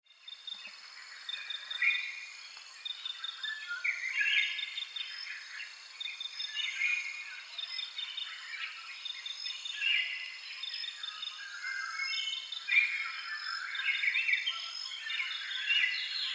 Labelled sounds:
Little Greenbul (Eurillas virens)
- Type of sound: call, song
- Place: The Neck, Bwindi NP, Kinkiizi, Kanungu, Western Region, Uganda
- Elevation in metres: 1500
- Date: 2015-02-28 16:25
- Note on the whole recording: At least two individuals vocalizing. Habitat: primary evergreen forest